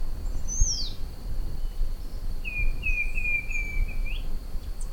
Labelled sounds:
Black-and-white Becard (Pachyramphus albogriseus)
- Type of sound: dawn song
- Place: Reserva Forestal El Zarza, Yantzaza Canton, Zamora Chinchipe, Ecuador
- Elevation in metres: 1600
- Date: 2021-08-09 06:00